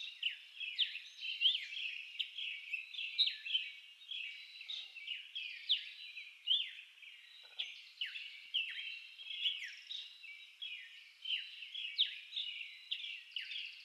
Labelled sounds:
Hepatic Tanager (Piranga hepatica)
- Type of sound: song